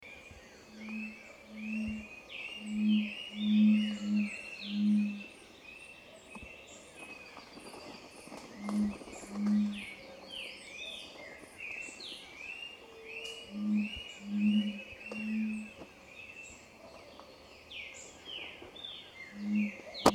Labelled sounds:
Red-ruffed Fruitcrow (Pyroderus scutatus)
- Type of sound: song
- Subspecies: scutatus
- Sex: male
- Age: adult
- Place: Parque Natural Augusto Rushi, São José dos Campos, SP, Brazil
- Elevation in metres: 750
- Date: 2021-09-03 07:00